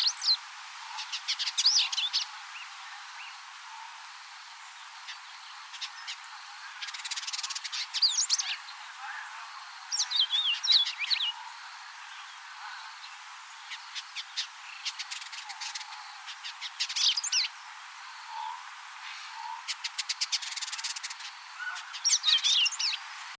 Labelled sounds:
Zambezi Indigobird (Vidua codringtoni)